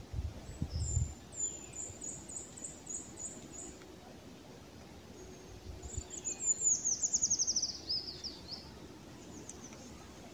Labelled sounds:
Eurasian Treecreeper (Certhia familiaris)
- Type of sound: call, song
- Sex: male
- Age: adult
- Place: Darda, Općina Darda, Osijek-Baranja County, Croatia
- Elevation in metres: 80
- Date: 2022-02-18 09:00
- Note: two types of calls at the beginning; Great Tit call almost blending with the song ending